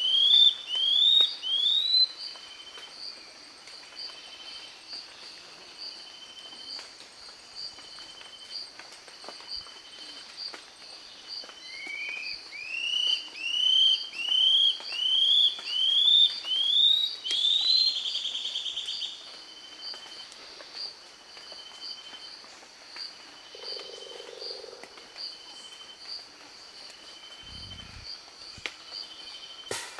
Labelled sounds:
Xingu Scale-backed Antbird (Willisornis vidua)
- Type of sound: song